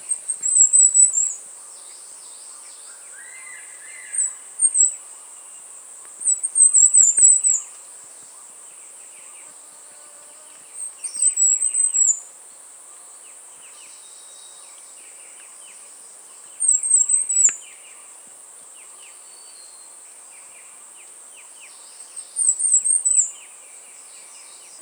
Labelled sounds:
Chestnut-crowned Warbler (Phylloscopus castaniceps)
- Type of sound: song
- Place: Mae Sao, Mae Ai District, Chiang Mai, Thailand
- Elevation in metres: 2100
- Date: 2014-02-27 11:30
- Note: Evergreen forest on western ridge on Burmese border at 2000m. Same bird as XC638918